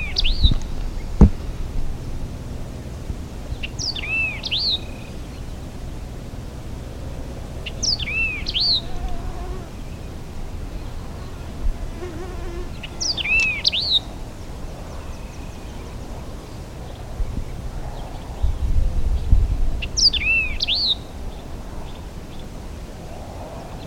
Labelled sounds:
White-eyed Vireo (Vireo griseus)
- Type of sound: song